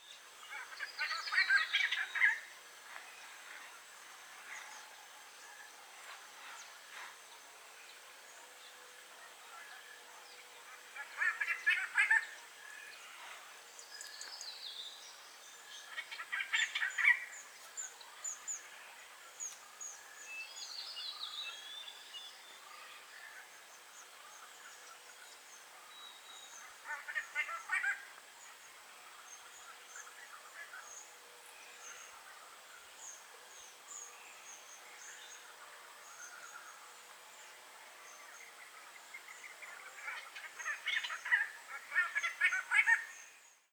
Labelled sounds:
Swamp Palm Bulbul (Thescelocichla leucopleura)
- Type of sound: song
- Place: Mont Kala area, Nkong, Central, Cameroon
- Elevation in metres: 800
- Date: 2014-08-30 12:00